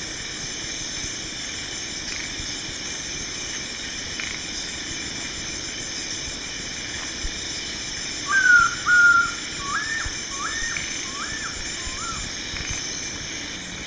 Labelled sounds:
Oriental Bay Owl (Phodilus badius)
- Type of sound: song